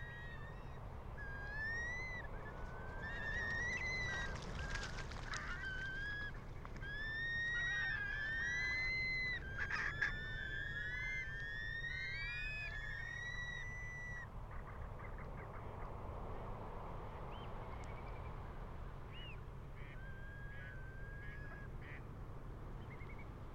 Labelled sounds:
Eurasian Whimbrel (Numenius phaeopus)
- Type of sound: call